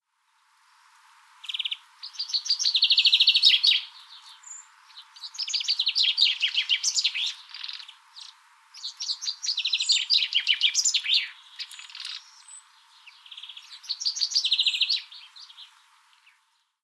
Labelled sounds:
Common Chaffinch (Fringilla coelebs)
- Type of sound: song
- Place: Heide-Ruesdorf, Dithmarschen, Schleswig-Holstein, Germany
- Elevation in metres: 7
- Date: 2013-03-24 07:02
- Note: In my garden. Aberrant song, possibly same bird as XC126779 (the day before)